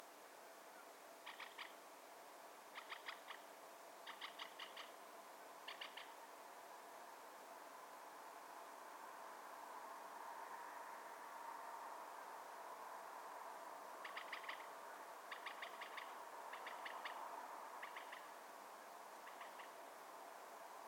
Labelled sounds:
Common Moorhen (Gallinula chloropus)
- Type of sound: flight call, nocturnal flight call
- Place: Latokaski, Espoo, Uusimaa, Finland
- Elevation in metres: 20
- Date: 2019-05-06 00:57
- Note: High-pass filter applied (500 Hz 12 dB & 800Hz 6 dB). Recorder with Wildlife Acoustics SM4